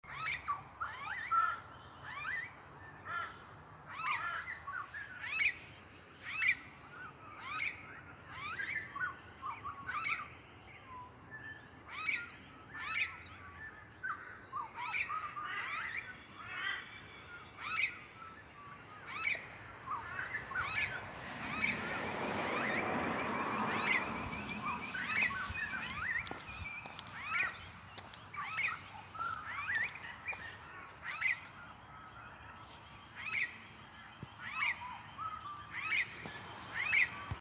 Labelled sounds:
Blue-faced Honeyeater (Entomyzon cyanotis)
- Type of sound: call
- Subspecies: cyanotis
- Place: Aspley, Brisbane City, Queensland, Australia
- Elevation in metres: 30
- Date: 2019-08-31 05:30
- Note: Recording not modified; habitat: urban streets; bird high up in Eucalyptus tree